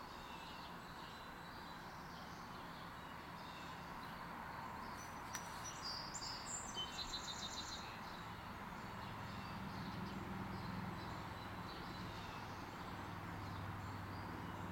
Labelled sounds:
Song Sparrow (Melospiza melodia)
- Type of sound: song